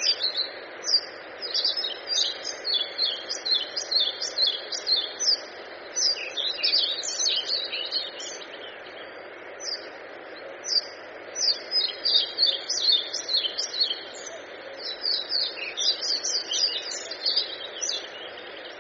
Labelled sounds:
European Pied Flycatcher (Ficedula hypoleuca)
- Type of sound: song